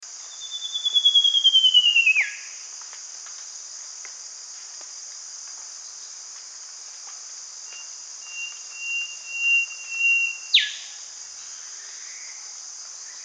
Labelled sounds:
Drab Whistler (Pachycephala griseonota)
- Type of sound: song
- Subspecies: cinerascens
- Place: north of Weda Resort, Central Halmahera, North Maluku (approx location), Indonesia
- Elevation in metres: 120
- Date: 2017-08-16 06:37
- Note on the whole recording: Presumably same bird as XC413621, XC413622